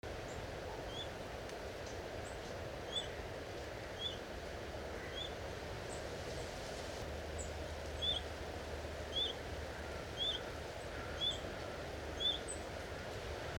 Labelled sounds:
Red-breasted Flycatcher (Ficedula parva)
- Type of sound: call
- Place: Greifswalder Oie, Mecklenburg-Vorpommern, Germany
- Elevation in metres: 10
- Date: 2020-09-16 17:00